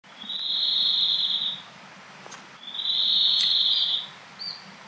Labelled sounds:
Scalloped Antbird (Myrmoderus ruficauda)
- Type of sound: song
- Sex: male
- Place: RPPN Pedra D'Anta, Lagoa dos Gatos-PE, Pernambuco, Brazil
- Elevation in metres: 600
- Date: 2018-08-04 10:50